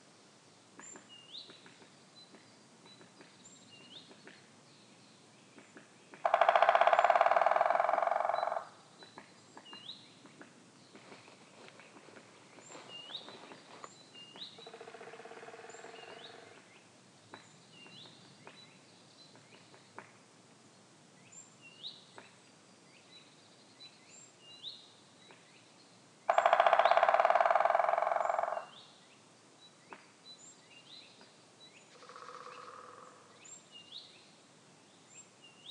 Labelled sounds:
White-backed Woodpecker (Dendrocopos leucotos)
- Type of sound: drumming